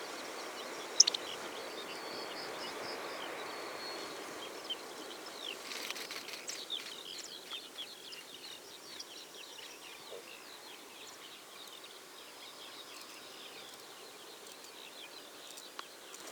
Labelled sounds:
Pine Bunting (Emberiza leucocephalos)
- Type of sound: flight call
- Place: Kabansky District, Buryatiya Republits, Russian Federation
- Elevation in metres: 460
- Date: 2019-06-22 05:00